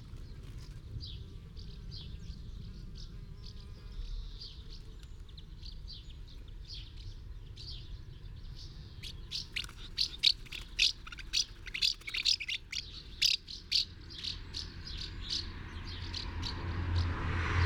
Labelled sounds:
Common House Martin (Delichon urbicum)